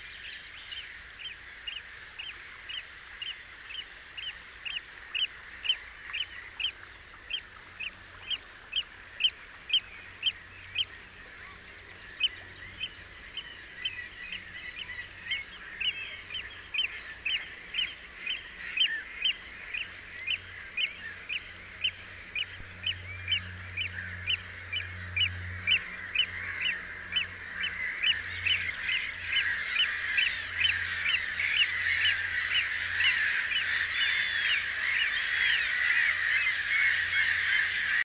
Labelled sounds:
Eurasian Oystercatcher (Haematopus ostralegus)